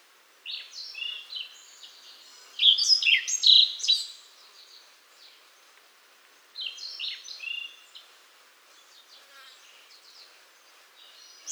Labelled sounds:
Orange-billed Nightingale-Thrush (Catharus aurantiirostris)
- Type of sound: song